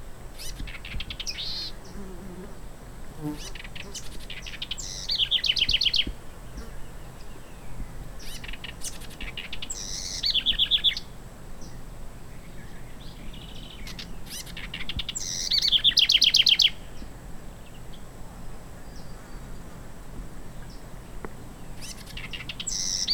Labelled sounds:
House Wren (Troglodytes aedon)
- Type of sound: song